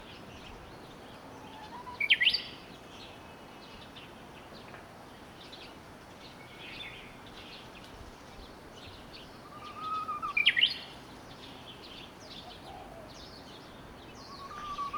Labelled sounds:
Manchurian Bush Warbler (Horornis canturians)
- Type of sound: song
- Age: adult
- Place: Taiwan (near New Taipei), New Taipei City, Taiwan
- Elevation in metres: 10
- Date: 2021-03-21 06:41
- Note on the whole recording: Typical song between 1,000-6,000Hz given by a brownish individual foraging in the canopy of the bamboo tree. Slightly reddish crown, clear black eye-stripe, pinkish feet, pale-white throat and middle belly (part between the legs)